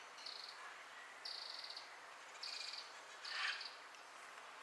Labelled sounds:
Common Tody-Flycatcher (Todirostrum cinereum)
- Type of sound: song
- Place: C.R.A.S., Campo Grande, Mato Grosso do Sul, Brazil
- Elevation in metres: 600
- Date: 2017-04-11 11:00
- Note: Recording high-pass filtered. Forested parkland at the outskirts of an urban area